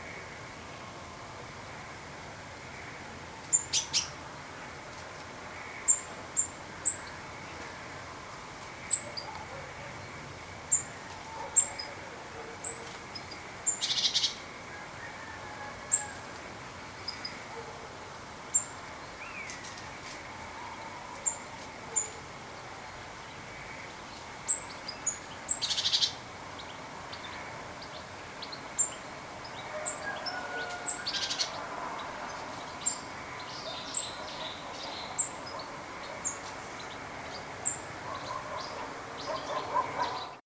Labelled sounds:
Great Tit (Parus major)
- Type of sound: call